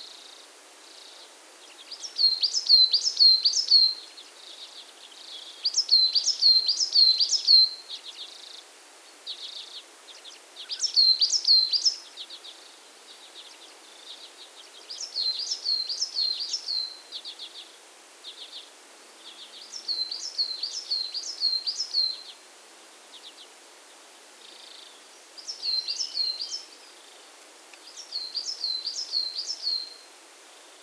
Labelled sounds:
Coal Tit (Periparus ater)
- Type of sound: song